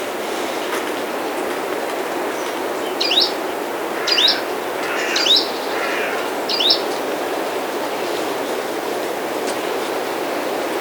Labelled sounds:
Hume's Leaf Warbler (Phylloscopus humei)
- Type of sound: call
- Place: Katwijk aan Zee, Sportlaan, Zuid-Holland, Netherlands
- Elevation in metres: 10
- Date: 2021-12-19 10:07